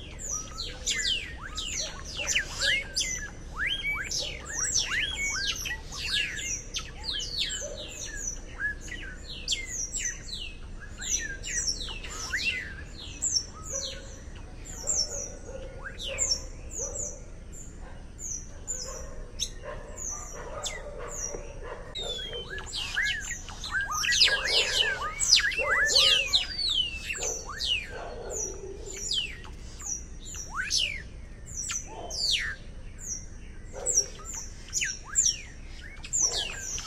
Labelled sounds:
Melodious Blackbird (Dives dives)